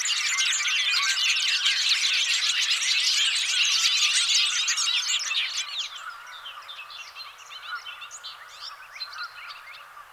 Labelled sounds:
Bobolink (Dolichonyx oryzivorus)
- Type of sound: song